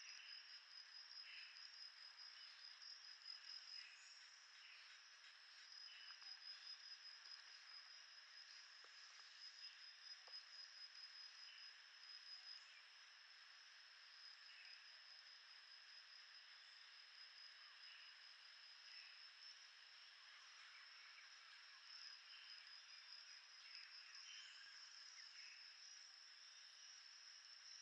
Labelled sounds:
Squirrel Cuckoo (Piaya cayana)
- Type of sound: song